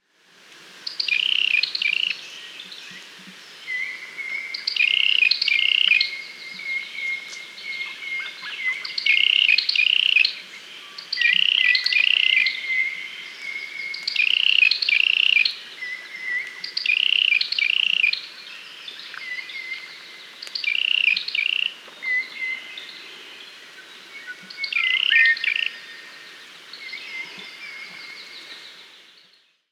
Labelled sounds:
Red-capped Robin (Petroica goodenovii)
- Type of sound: song
- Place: Congelin Dam, Dryandra Woodland, Western Australia, Australia
- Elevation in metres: 280
- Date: 2017-07-25 06:30